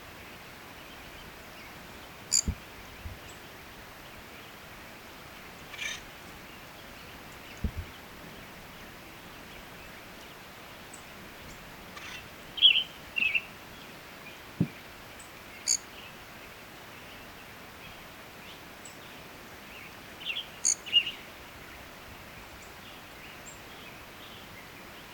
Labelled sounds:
Berylline Hummingbird (Saucerottia beryllina)
- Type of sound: call